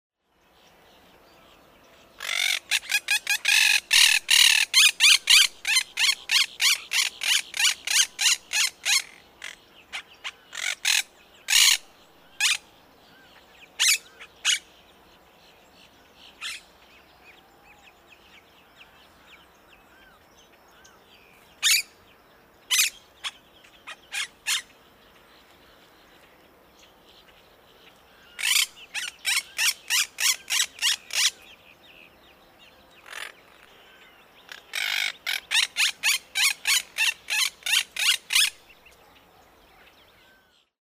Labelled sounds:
Monk Parakeet (Myiopsitta monachus)
- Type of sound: call
- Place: Lakefront Park, Saint Cloud, Osceola County, Florida, United States
- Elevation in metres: 20
- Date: 2017-02-28 09:14